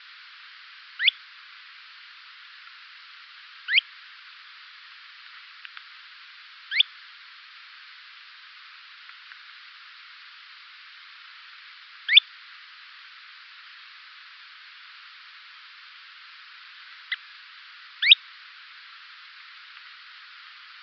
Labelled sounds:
Kentish Plover (Charadrius alexandrinus)
- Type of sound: call
- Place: La Palme, Aude, Languedoc-Roussillon, France
- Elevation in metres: 1
- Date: 2013-06-07 07:30
- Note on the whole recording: Shouts of a bird walking on the beach